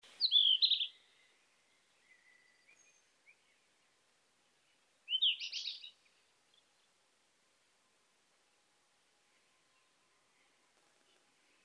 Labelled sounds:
Yellow-rumped Flycatcher (Ficedula zanthopygia)
- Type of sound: song
- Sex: male
- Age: adult
- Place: Hangzhou Botanical Gardens, Hangzhou Shi, Zhejiang Sheng, China
- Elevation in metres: 10
- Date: 2020-06-05 11:34